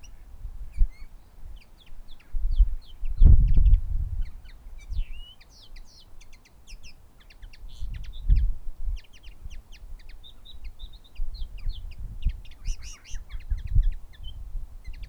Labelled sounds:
Common Linnet (Linaria cannabina)
- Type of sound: song